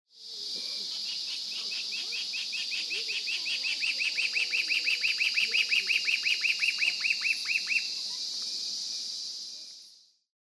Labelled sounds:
Planalto Woodcreeper (Dendrocolaptes platyrostris)
- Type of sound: song
- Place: Monteiro Lobato, São Paulo, Brazil
- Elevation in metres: 1400
- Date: 2012-04-07 11:30